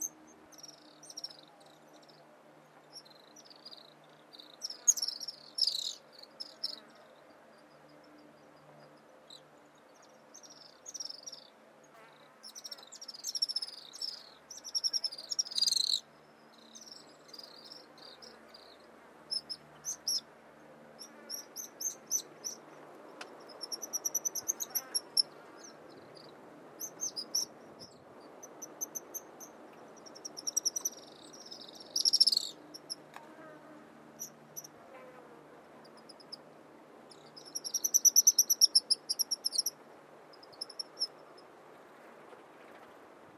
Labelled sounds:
Little Swift (Apus affinis)
- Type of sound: call